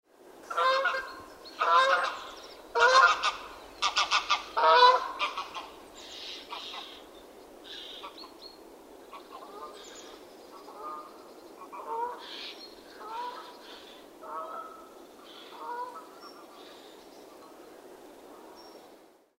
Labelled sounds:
Canada Goose (Branta canadensis)
- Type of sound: flight call
- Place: Vogelbos, Meijendel, Wassenaar, ZH, Netherlands
- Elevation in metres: 4
- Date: 2012-02-20 10:05
- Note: Group of four flying overhead. [52.127, 4.327]